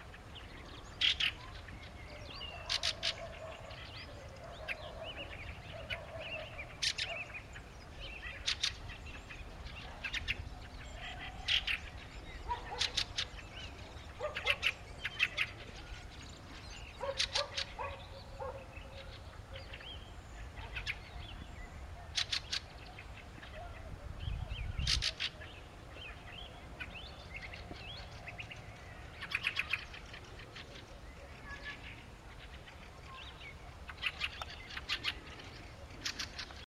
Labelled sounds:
Fieldfare (Turdus pilaris)
- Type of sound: song